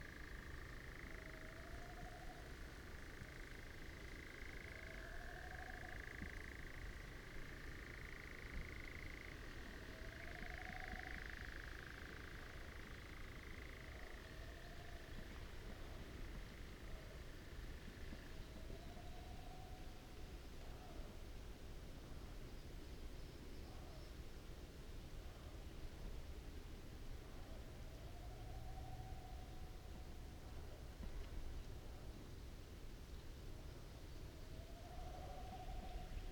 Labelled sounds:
Tawny Owl (Strix aluco)
- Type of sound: song
- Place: Ale Municipality, Västra Götalands län, Sweden
- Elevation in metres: 60
- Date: 2019-06-18 00:00
- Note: A very long distance recording (direction S from the recording place). I first thought it was a Tengmalm's Owl but my Swedish colleagues have corrected me. In the beginning the night jar dominates, and the owl is best heard at 0:27 and 0:34. Telinga Pro 5W with Stereo DAT mic, no filter except some gain